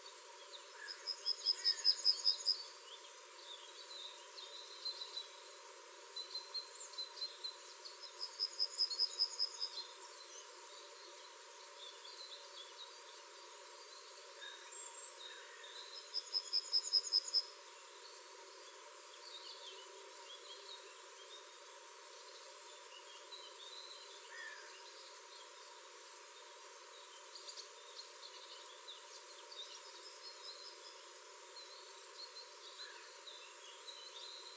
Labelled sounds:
Eurasian Blackcap (Sylvia atricapilla)
- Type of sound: song